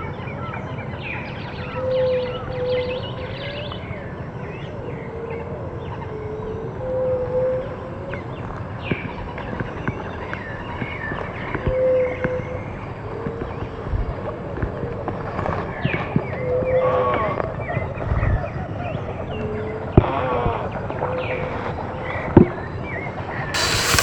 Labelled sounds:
Grey-fronted Dove (Leptotila rufaxilla)
- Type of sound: song